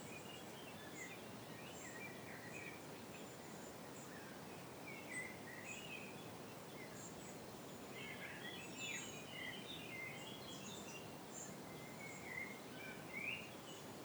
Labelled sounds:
Spotted Flycatcher (Muscicapa striata)